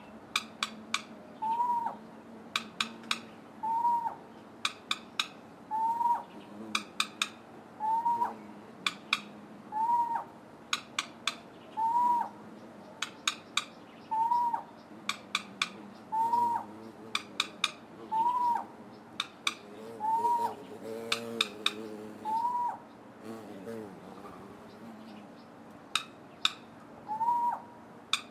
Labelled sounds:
Grey-headed Bushshrike (Malaconotus blanchoti)